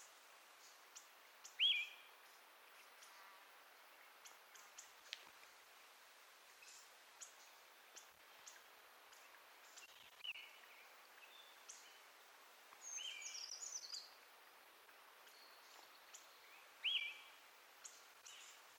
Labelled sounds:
Olive-sided Flycatcher (Contopus cooperi)
- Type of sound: song